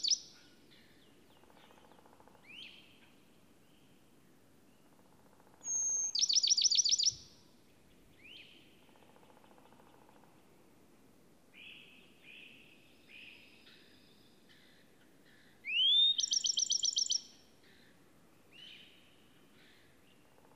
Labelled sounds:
Bachman's Sparrow (Peucaea aestivalis)
- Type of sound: song